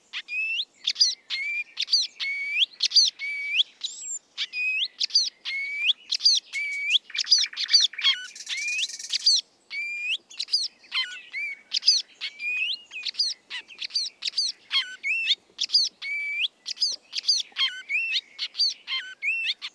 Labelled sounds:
Icterine Warbler (Hippolais icterina)
- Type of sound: song